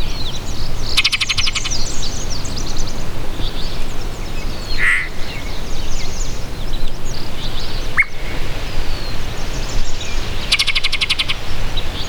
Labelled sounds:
Yellow-breasted Chat (Icteria virens)